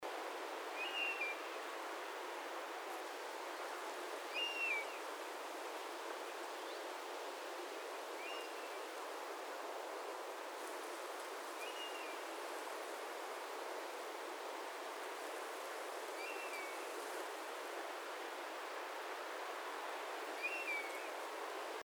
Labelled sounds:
European Honey Buzzard (Pernis apivorus)
- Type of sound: call, flight call, song
- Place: Zweefvliegveld Maldens Vlak, Heumen, Gelderland, Netherlands
- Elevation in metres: 30
- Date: 2020-08-29 12:00